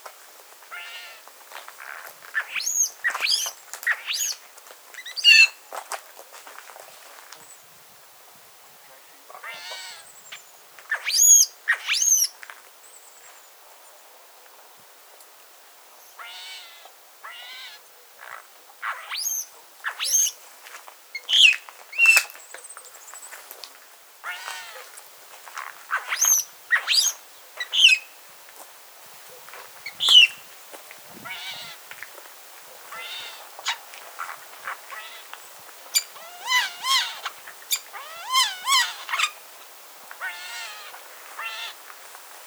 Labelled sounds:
Eurasian Jay (Garrulus glandarius)
- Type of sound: song, subsong
- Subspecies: bispecularis
- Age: adult
- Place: Almora (near Saur), Kumaon Division, Uttarakhand, India
- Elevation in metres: 2300
- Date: 2023-02-15 08:00